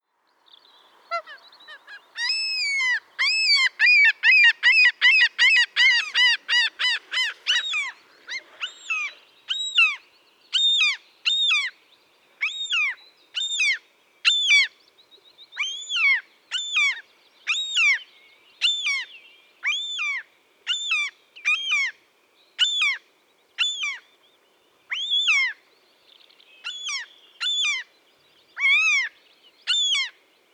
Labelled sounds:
Common Gull (Larus canus)
- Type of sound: alarm call, call, song
- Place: Ulsváhke, Hamarøy, Nordland, Norway
- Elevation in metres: 220
- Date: 2021-06-08 16:40
- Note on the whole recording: At first, 1 bird present, wich starts to chant as soon as his/her partner approaches (0:05 air displacement sound of the approaching bird). Then the latter comes in, 'alarming' because of the local pair of Whooper Swans at the lake, and starts to harass the swans by flying and gliding swiftly towards their heads. The Swans didn't really bothered. 0:27 These excitement calls were produced each time the gull charged the swans. Then at the end some gentler calls